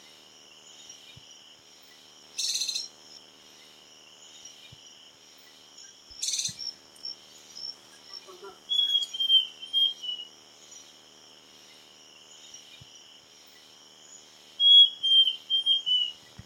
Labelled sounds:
Cordillera Azul Antbird (Myrmoderus eowilsoni)
- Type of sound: alarm call, song
- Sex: male
- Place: Plataforma, San Martin, Peru
- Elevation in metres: 1504
- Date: 2016-11-17 07:30
- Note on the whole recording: Bird was calling by itself, I recorded and I used the playback and bird came so aggressive with a alarm call them start singing for a while. this bird was a male we had a good views, this bird is Antbird tipe but its behaviors is mostly like Tapaculo, sometimes like Leaftosser, most of the time walking and calling at the same time